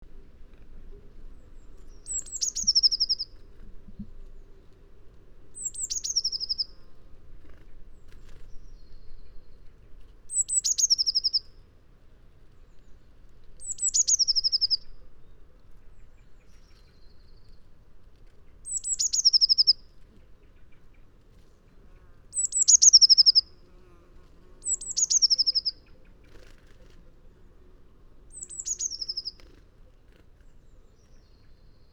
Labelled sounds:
Eurasian Blue Tit (Cyanistes caeruleus)
- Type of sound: song
- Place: Tierra de Trujillo (near Trujillo), Cáceres, Extremadura, Spain
- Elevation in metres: 550
- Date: 2012-03-25 18:30